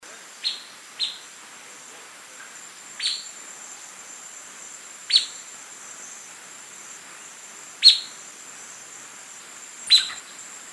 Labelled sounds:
Olivaceous Woodcreeper (Sittasomus griseicapillus)
- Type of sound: call
- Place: Rio Salobre, Una, Bahia, Brazil
- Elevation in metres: 34
- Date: 2008-06-21 10:27
- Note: DCB 621-5